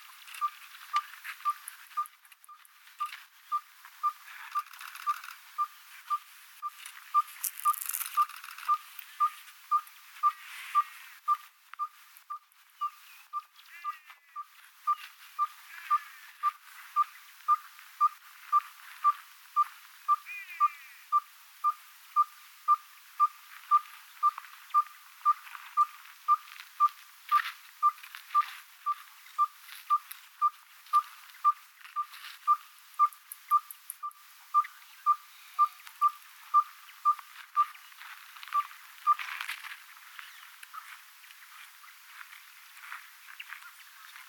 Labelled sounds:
Red-fronted Tinkerbird (Pogoniulus pusillus)
- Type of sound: call